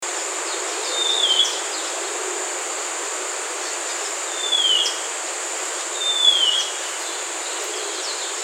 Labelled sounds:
White-tipped Monarch (Symposiachrus everetti)
- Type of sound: song
- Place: Tanahjampea island, Indonesia
- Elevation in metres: 90
- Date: 2013-10-16 10:45
- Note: Same bird as on XC153445